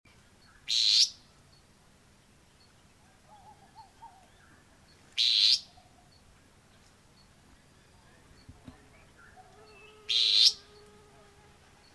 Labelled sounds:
Paperbark Flycatcher (Myiagra nana)
- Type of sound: call
- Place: Broome Bird Observatory, Western Australia, Australia
- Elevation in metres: 20
- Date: 2018-06-28 17:28
- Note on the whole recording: Adults; presumed pair. Preparing to roost for evening. Calls amplified 12 dB, but no other editing